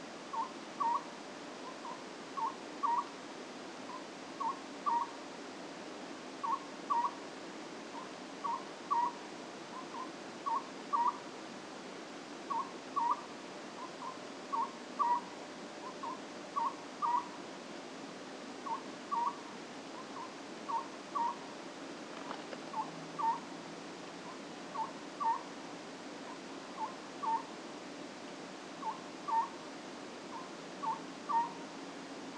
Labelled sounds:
Oriental Scops Owl (Otus sunia)